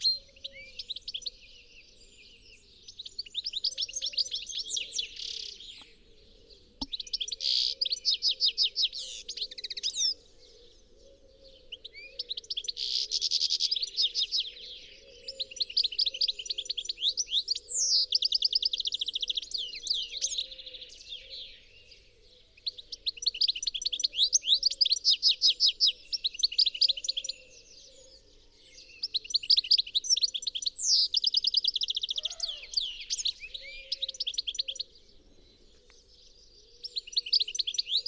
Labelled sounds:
European Goldfinch (Carduelis carduelis)
- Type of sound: song